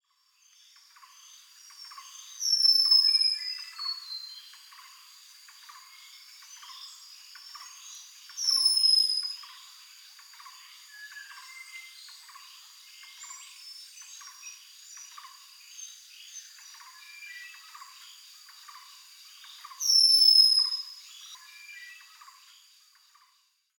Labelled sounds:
Malayan Whistling Thrush (Myophonus robinsoni)
- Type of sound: call
- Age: adult
- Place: Fraser's Hill (Bishop Trail), Pahang, Malaysia
- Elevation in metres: 1300
- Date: 2023-09-14 08:30